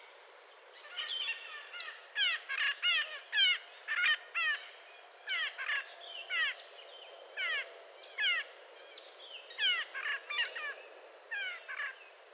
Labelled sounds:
Red-breasted Parakeet (Psittacula alexandri)
- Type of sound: call
- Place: Entrance Road, Sakaerat Environmental Research Station, Thailand
- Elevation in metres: 360
- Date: 2015-02-26 10:00